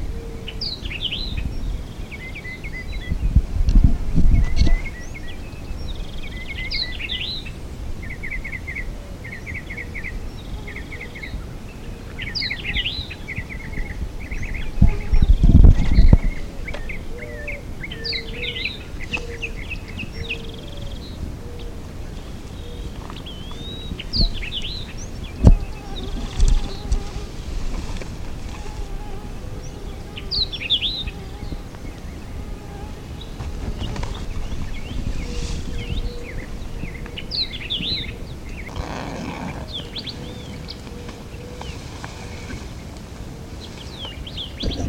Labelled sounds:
White-eyed Vireo (Vireo griseus)
- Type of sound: song